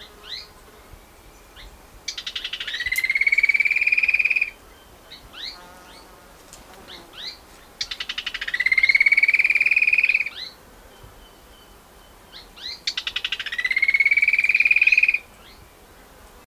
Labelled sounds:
Trilling Gnatwren (Ramphocaenus melanurus)
- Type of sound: song